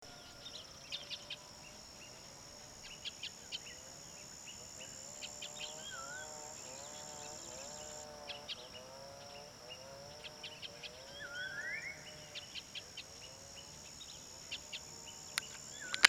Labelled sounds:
Red Crossbill (Loxia curvirostra)
- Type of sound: song
- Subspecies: mesamericana
- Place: Vieja Carretera a Támara, Departamento de Francisco Morazán, Honduras
- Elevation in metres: 1500
- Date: 2017-05-21 07:00